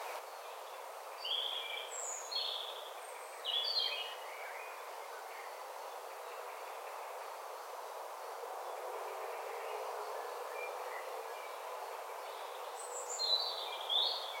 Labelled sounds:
European Robin (Erithacus rubecula)
- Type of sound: song
- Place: Augsburg, Hugenotten Weg -7brusta.nihol, Germany
- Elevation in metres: 500
- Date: 2016-07-03 20:00